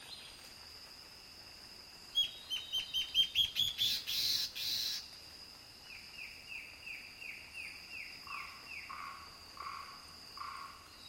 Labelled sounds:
Guianan Warbling Antbird (Hypocnemis cantator)
- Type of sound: song
- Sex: male
- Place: Brownsberg Natuurpark, Brokopondo, Suriname
- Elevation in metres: 480
- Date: 2012-11-28 07:16
- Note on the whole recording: Distance to mic. 4m. Female partially duets near end of cut